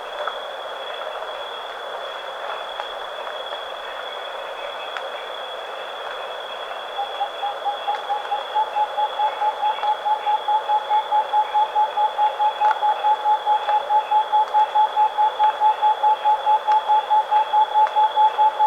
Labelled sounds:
Rufescent Screech Owl (Megascops ingens)
- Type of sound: song